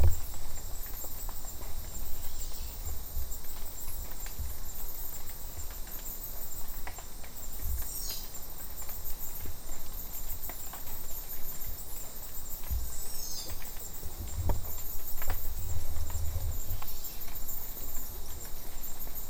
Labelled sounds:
Woodford's Rail (Hypotaenidia woodfordi)
- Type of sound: call
- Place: Haodaikirio Homestay, Letei, Kwaimela - Radefasu, Malaita Province, Solomon Islands
- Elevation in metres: 380
- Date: 2023-08-04 11:30
- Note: Malaitan taxon